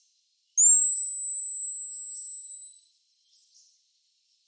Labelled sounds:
Golden-breasted Fruiteater (Pipreola aureopectus)
- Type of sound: song
- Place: Cebolletas, Sierra Nevada de Santa Marta, Ciénaga, Magdalena, Colombia
- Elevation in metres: 1800
- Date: 2016-12-16 10:30